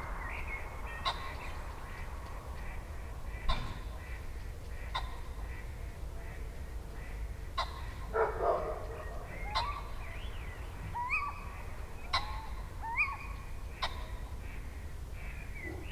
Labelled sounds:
Little Owl (Athene noctua)
- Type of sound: call